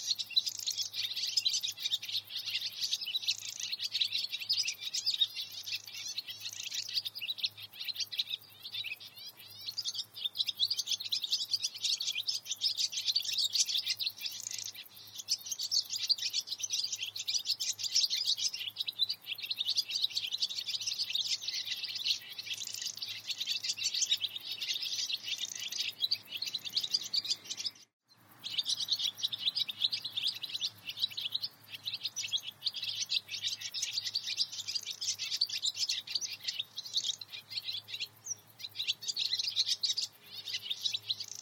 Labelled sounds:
Barn Swallow (Hirundo rustica)
- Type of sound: song